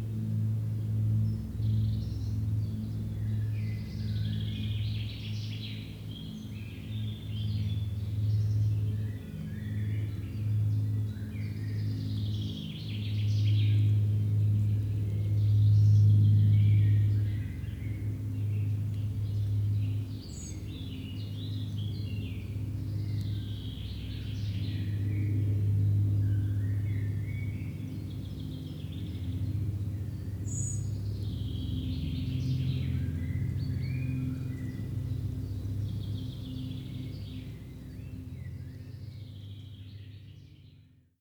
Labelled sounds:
Common Blackbird (Turdus merula)
- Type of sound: call